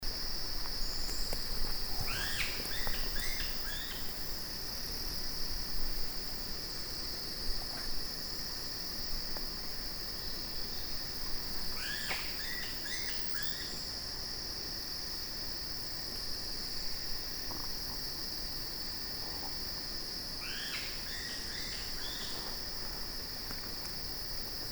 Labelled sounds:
Banggai Crow (Corvus unicolor)
- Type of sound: call
- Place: Kokolomboi, Peleng - site 2 above village, Indonesia
- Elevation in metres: 720
- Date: 2011-06-28 08:15